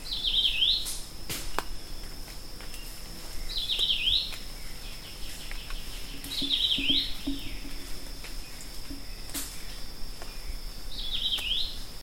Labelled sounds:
Rufous-naped Greenlet (Pachysylvia semibrunnea)
- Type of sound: song